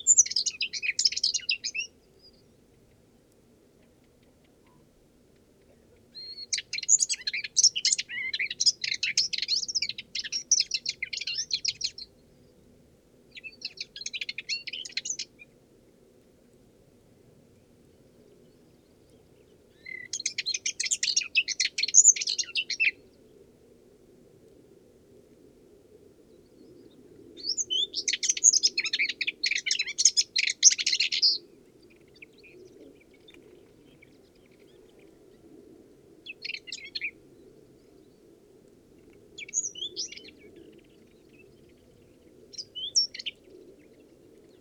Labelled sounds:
Subalpine Warbler (Sylvia cantillans)
- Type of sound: song